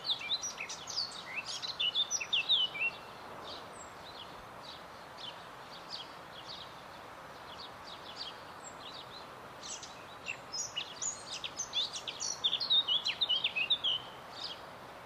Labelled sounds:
Eurasian Blackcap (Sylvia atricapilla)
- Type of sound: song